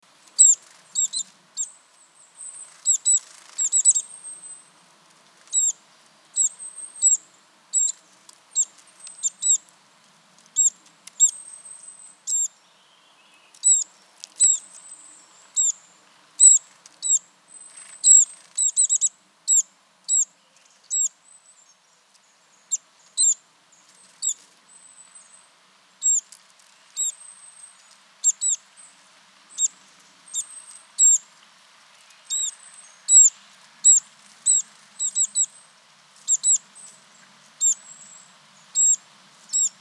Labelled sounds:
European Crested Tit (Lophophanes cristatus)
- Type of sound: begging call
- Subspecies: mitratus
- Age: juvenile
- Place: Forêt Domaniale de Rambouillet (near Gambaiseuil), Yvelines, Île-de-France, France
- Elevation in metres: 160
- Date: 2013-08-12 11:00
- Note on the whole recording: Dependent fledged juvenile following an adult, uttering varied begging calls. Fed by an adult here 01:16. Adult is completely silent